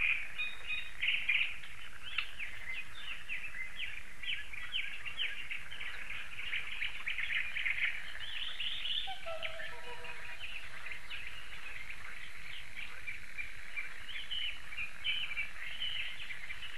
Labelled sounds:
Whooper Swan (Cygnus cygnus)
- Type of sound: call